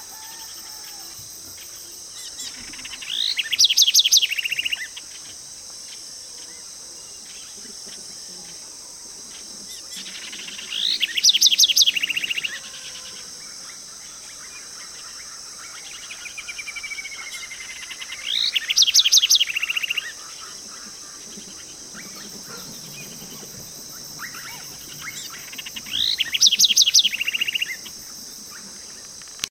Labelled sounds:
House Wren (Troglodytes aedon)
- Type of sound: song